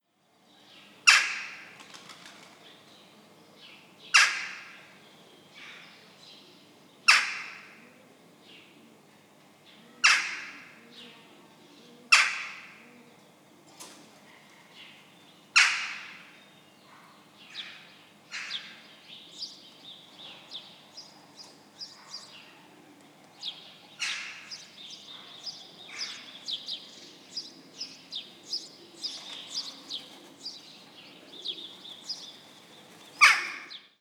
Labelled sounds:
Western Jackdaw (Coloeus monedula)
- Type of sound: call
- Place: Cordes-sur-Ciel, Tarn, Occitanie, France
- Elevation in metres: 280
- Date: 2020-04-30 07:30